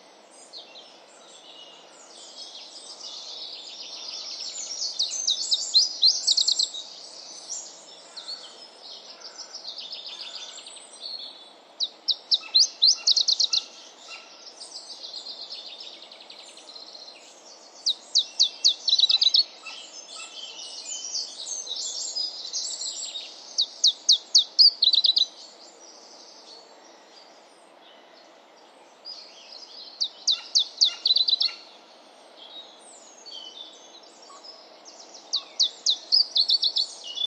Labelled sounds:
Iberian Chiffchaff (Phylloscopus ibericus)
- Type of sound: song